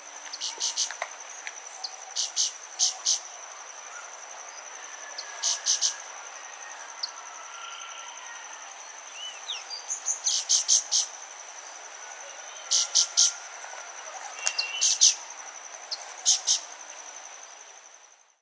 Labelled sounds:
Tawny-flanked Prinia (Prinia subflava)
- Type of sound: call
- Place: Kolwezi, Kolwezi, Katanga, Congo (Democratic Republic)
- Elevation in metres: 1500
- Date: 2018-02-05 13:00
- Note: Rural/residential miombo scrub and garden habitat